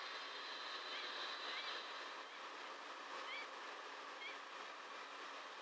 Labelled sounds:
Black-winged Stilt (Himantopus himantopus)
- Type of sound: nocturnal flight call
- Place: Casa Vilanova i la Geltrú, Catalunya, Spain
- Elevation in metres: 20
- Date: 2021-06-12 05:32
- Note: Himmantopus himmantopus?